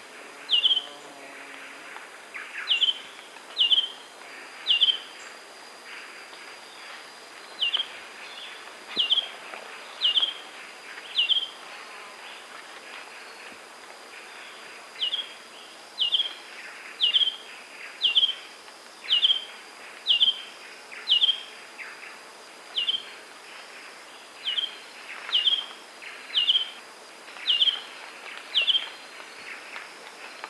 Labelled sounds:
Guianan Tyrannulet (Zimmerius acer)